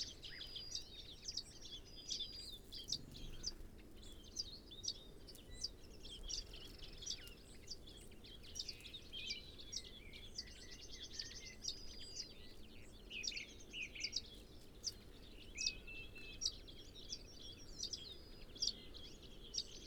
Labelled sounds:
Common Linnet (Linaria cannabina)
- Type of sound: call